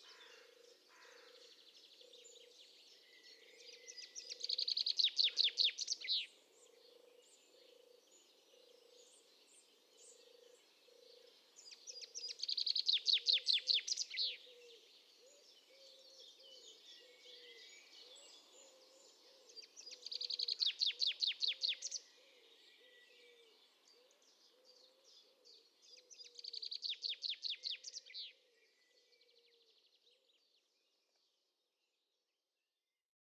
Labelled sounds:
Common Chaffinch (Fringilla coelebs)
- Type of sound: song